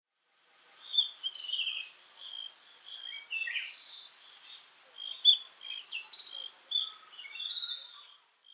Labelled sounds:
Bianchi's Warbler (Phylloscopus valentini)
- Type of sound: call
- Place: Phou Fa, Phôngsali, Phongsali, Laos
- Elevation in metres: 1600
- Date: 2023-11-24 17:00
- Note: Calling three times, while feeding in understory along track in forest